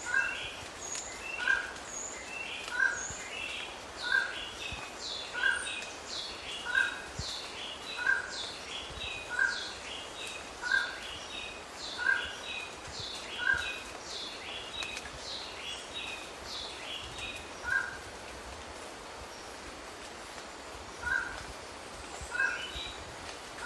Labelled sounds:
Highland Tinamou (Nothocercus bonapartei)
- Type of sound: song